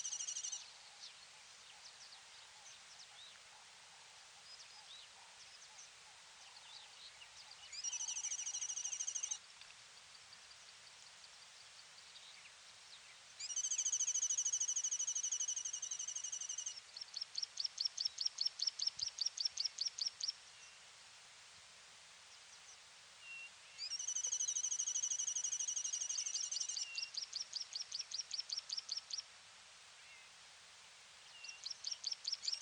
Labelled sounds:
Tinkling Cisticola (Cisticola rufilatus)
- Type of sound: song